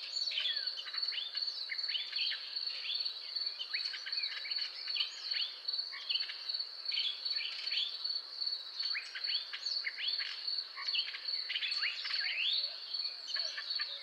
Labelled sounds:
Hooded Oriole (Icterus cucullatus)
- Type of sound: dawn song